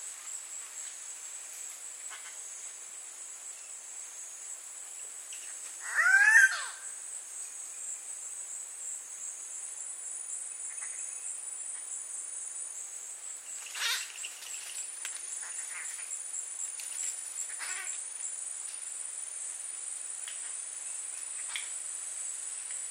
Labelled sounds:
Guianan Cock-of-the-rock (Rupicola rupicola)
- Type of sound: call